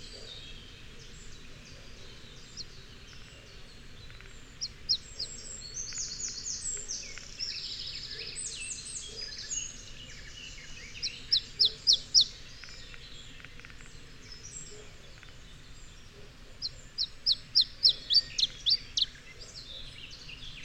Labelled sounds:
Iberian Chiffchaff (Phylloscopus ibericus)
- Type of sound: song